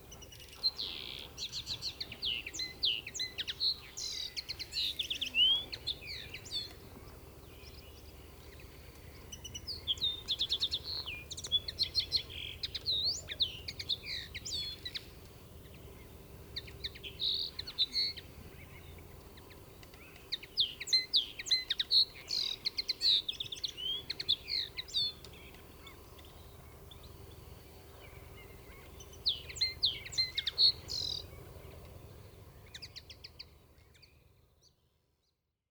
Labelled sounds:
Common Linnet (Linaria cannabina)
- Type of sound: song